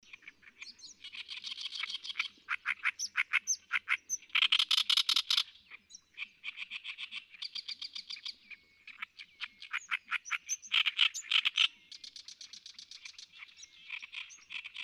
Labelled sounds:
Oriental Reed Warbler (Acrocephalus orientalis)
- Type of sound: song
- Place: Terkhiin Tsagaan Nuur, Mongolia
- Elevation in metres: 2100
- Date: 2013-06-08 20:54